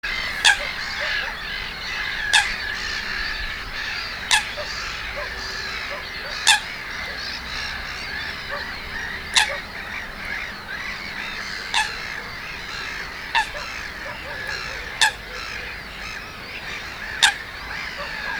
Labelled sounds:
Eurasian Coot (Fulica atra)
- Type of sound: alarm call, call
- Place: Alatyr, Russian Federation
- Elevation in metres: 80
- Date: 2014-06-19 23:00